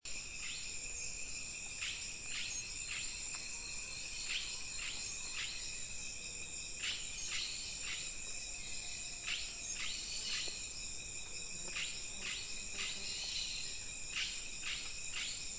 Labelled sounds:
Blue-headed Parrot (Pionus menstruus)
- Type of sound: call
- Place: Boca do Acre, State of Amazonas, Brazil
- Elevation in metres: 180
- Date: 2021-01-13 06:20